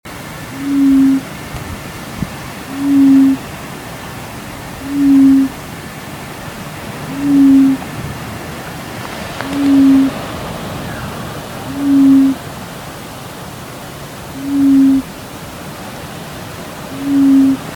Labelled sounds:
Common Bronzewing (Phaps chalcoptera)
- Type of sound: call
- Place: Emu Point, Western Australia, Australia
- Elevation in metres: 10
- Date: 2012-07-12 16:44